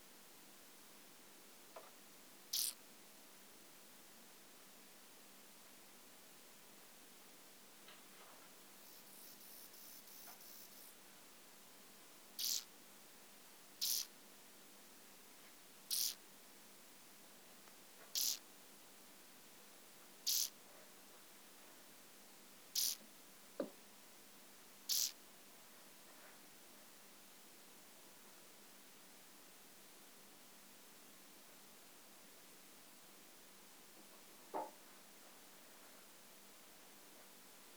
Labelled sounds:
Field Grasshopper (Chorthippus brunneus)
- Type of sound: calling song